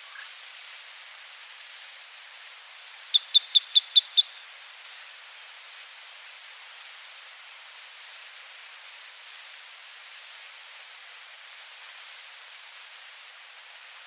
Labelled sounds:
Bachman's Sparrow (Peucaea aestivalis)
- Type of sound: song